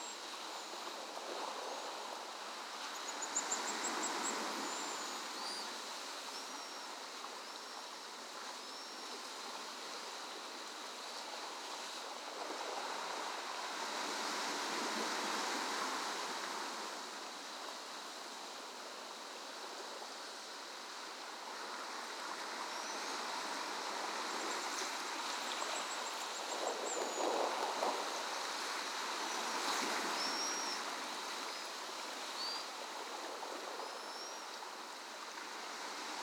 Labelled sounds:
Pigeon Guillemot (Cepphus columba)